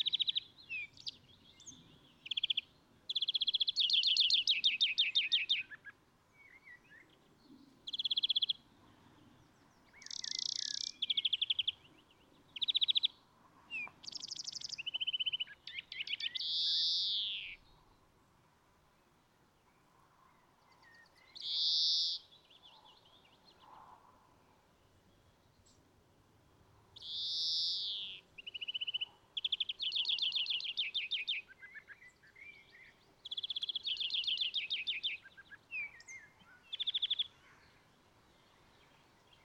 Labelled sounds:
European Greenfinch (Chloris chloris)
- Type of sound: song